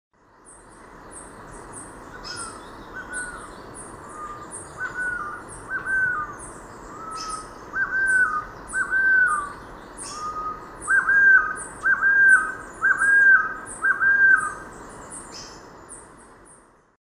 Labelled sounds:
Golden-headed Quetzal (Pharomachrus auriceps)
- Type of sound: song
- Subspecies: auriceps
- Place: Cotopaxi: Las Palmas-La Chala, Ecuador
- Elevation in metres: 1700